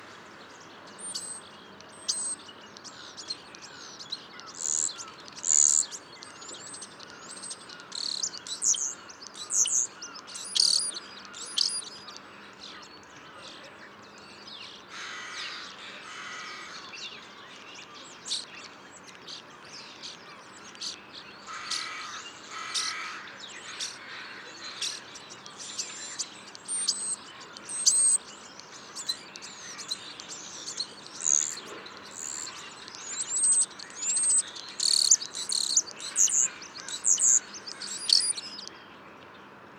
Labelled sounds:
Common Starling (Sturnus vulgaris)
- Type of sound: call
- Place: Kitslano Beach, Canada
- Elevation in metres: 10
- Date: 2020-02-28 11:30